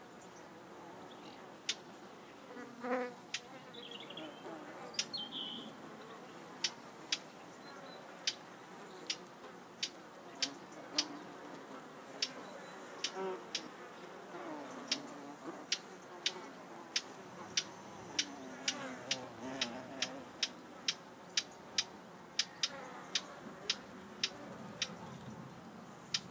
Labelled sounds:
Eurasian Blackcap (Sylvia atricapilla)
- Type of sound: call
- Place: Ballymoney, Wexford, County Wexford, Ireland
- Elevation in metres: 40
- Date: 2022-08-25 09:00